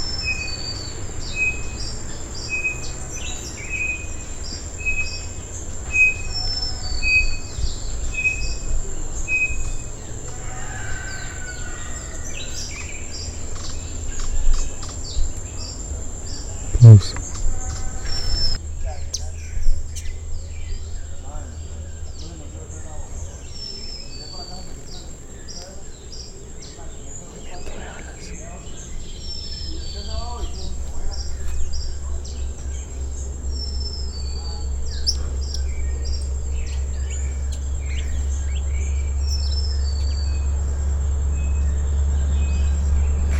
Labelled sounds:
Scaly-breasted Hummingbird (Phaeochroa cuvierii)
- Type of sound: song